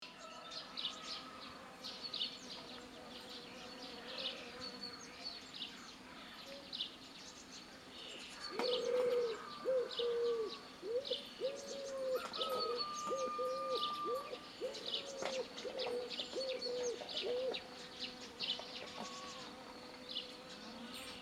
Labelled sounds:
Common Wood Pigeon (Columba palumbus)
- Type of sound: song
- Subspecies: palumbus
- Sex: male
- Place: Toky, Pidvolochys'kyi district, Ternopil's'ka oblast, Ukraine
- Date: 2019-05-22 18:37